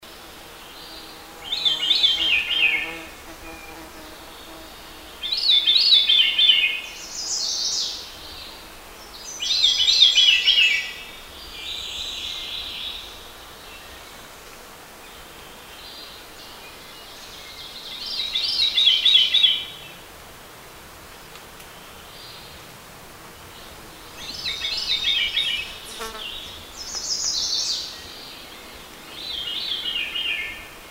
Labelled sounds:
Veery (Catharus fuscescens)
- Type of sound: song
- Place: Cross Mountain, Norris, Tenessee, United States
- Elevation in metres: 800
- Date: 2013-06-07 09:30
- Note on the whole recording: Two birds heard and seen here after playback, both singing before I used playback. First record for Cross Mountain possibly?